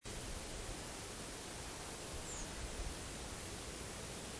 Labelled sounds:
Redwing (Turdus iliacus)
- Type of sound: nocturnal flight call
- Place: Blebocraigs, Fife, Scotland, United Kingdom
- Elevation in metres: 130
- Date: 2022-03-18 00:43
- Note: Recorded with an AudioMoth